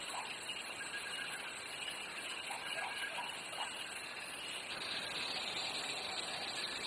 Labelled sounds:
Dulit Frogmouth (Batrachostomus harterti)
- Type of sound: call
- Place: Bakalalan, Sarawak, Borneo, Malaysia
- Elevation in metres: 1100
- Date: 2015-04-04 19:00